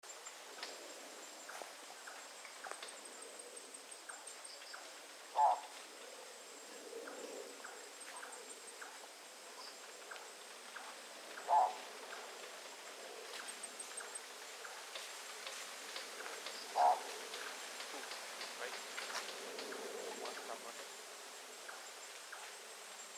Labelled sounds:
Mantanani Scops Owl (Otus mantananensis)
- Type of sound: call
- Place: Caba Island, Puerto Princesa, Palawan, MIMAROPA, Philippines
- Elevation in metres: 10
- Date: 2017-06-07 19:30
- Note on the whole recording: I recorded this owl on Caba Island with a local resident of Puerto Princesa who had permission for us to visit this privately-owned island. There is some background noise, unfortunately, from the nearby Puerto Princesa airport and a workman constructing a shed. The owl was in the mid-storey of a nearby tree about 20 meters away. (Note that Google map calls this Salvacion Island, although our local boatman called it Caba Island.)